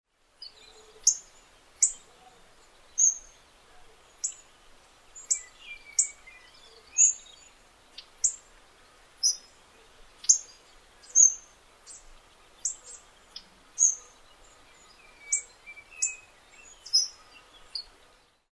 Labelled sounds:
Hawfinch (Coccothraustes coccothraustes)
- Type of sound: Song
- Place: El Tiradero, Parque Natural de Los Alcornocales, Spain
- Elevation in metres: 200
- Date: 2012-04-01 14:05
- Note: In cork oak woodland